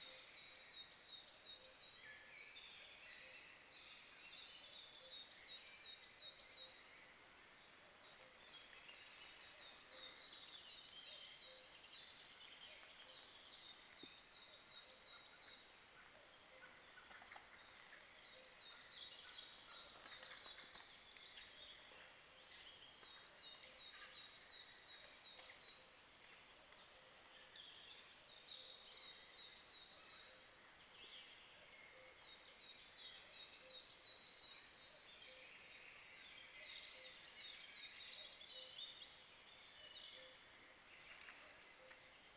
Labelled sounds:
Coal Tit (Periparus ater)
- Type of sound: song